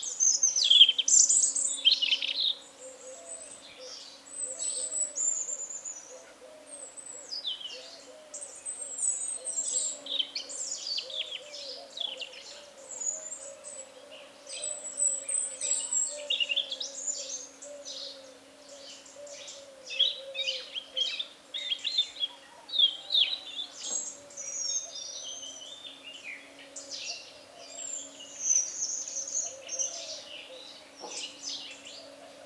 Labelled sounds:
European Robin (Erithacus rubecula)
- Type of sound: song